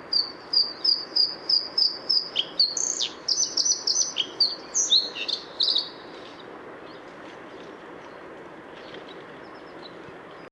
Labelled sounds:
Bluethroat (Luscinia svecica)
- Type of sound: song